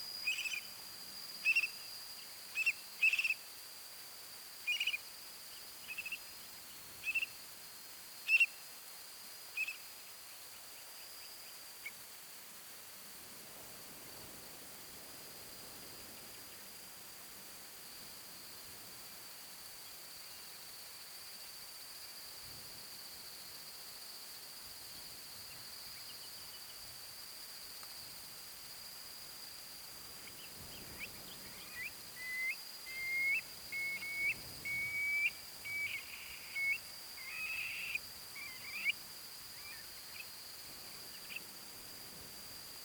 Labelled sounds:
Eurasian Stone-curlew (Burhinus oedicnemus)
- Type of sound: song